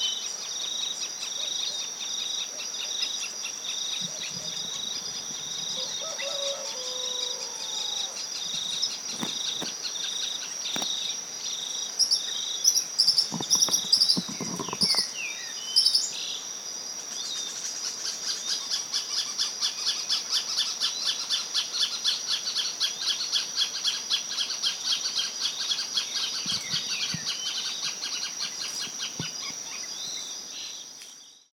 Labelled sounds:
Rufous-fronted Thornbird (Phacellodomus rufifrons)